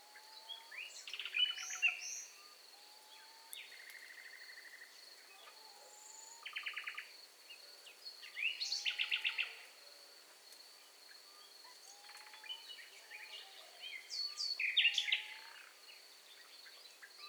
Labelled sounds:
Common Nightingale (Luscinia megarhynchos)